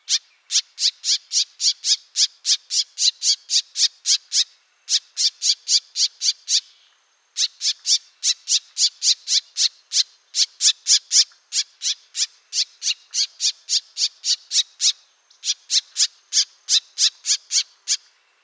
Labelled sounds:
House Wren (Troglodytes aedon)
- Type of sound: call